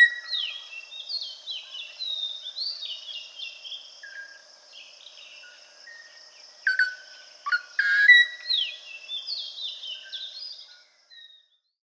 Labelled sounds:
Greater Racket-tailed Drongo (Dicrurus paradiseus)